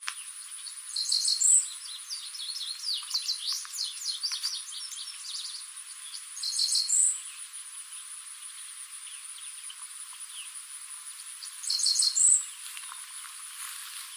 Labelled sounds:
Dickcissel (Spiza americana)
- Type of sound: song
- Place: Milton, Sussex County, Delaware, United States
- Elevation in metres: 0
- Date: 2016-07-25 18:00